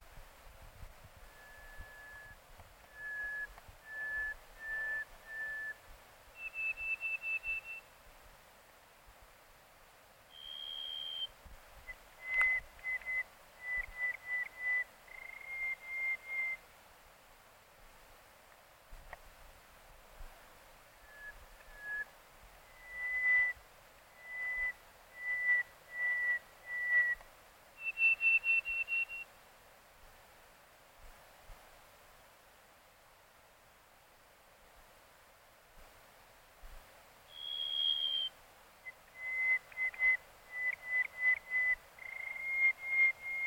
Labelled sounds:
Greater Hoopoe-Lark (Alaemon alaudipes)
- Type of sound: song
- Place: Barr al Hikman, Oman
- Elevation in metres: 0
- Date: 2013-01-31 07:00